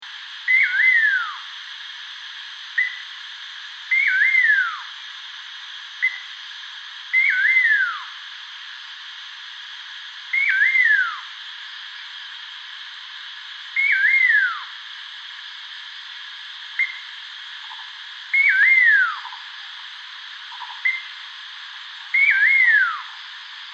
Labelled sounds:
Great Eared Nightjar (Lyncornis macrotis)
- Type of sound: song
- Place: Vietnam Cat Tien National Park, Cochinchina, Vietnam